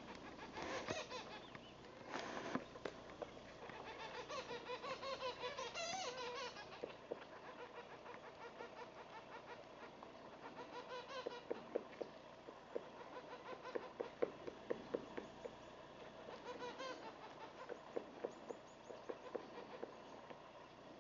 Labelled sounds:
Magellanic Woodpecker (Campephilus magellanicus)